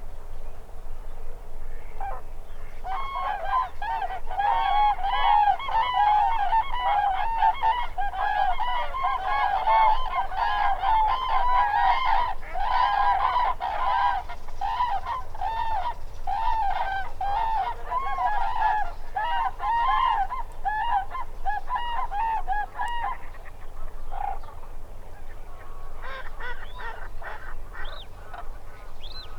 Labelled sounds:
Common Crane (Grus grus)
- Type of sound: call